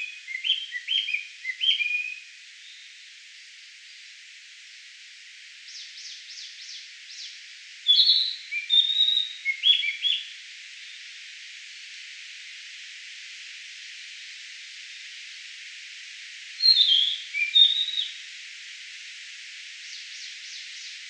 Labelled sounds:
Narcissus Flycatcher (Ficedula narcissina)
- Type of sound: song